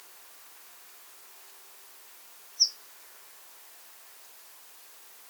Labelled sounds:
Ortolan Bunting (Emberiza hortulana)
- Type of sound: flight call, nocturnal flight call
- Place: Arnhem, Arnhem, Gelderland, Netherlands
- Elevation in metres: 10
- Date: 2019-08-24 04:38